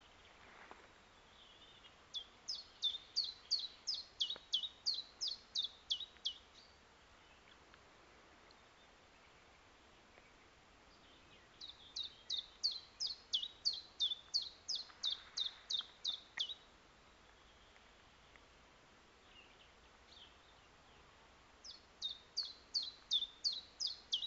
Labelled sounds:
Common Chiffchaff (Phylloscopus collybita)
- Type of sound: song
- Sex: male
- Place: Poretskiy rayon, Chuvashia, Russian Federation
- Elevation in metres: 80
- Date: 2013-04-21 08:30